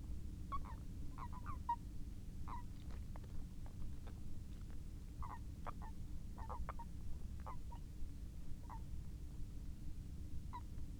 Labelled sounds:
Common Toad (Bufo bufo)
- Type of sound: advertisement call